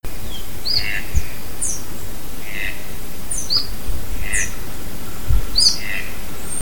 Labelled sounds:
Rough-legged Tyrannulet (Phyllomyias burmeisteri)
- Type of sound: call
- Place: Serra da Bocaina, São José do Barreiro, São Paulo, Brazil
- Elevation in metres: 1300
- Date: 2021-09-24 17:29